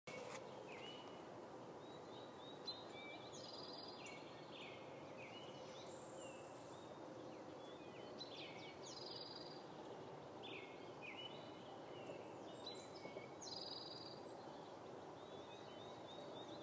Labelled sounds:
Blue-winged Warbler (Vermivora cyanoptera)
- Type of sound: song
- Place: New Kensington, Allegheny County, Pennsylvania, United States
- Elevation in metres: 340
- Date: 2015-05-03 08:30